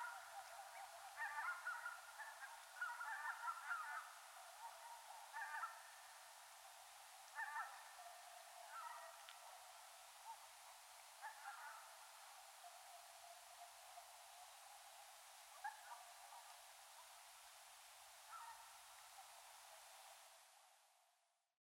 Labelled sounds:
Greater White-fronted Goose (Anser albifrons)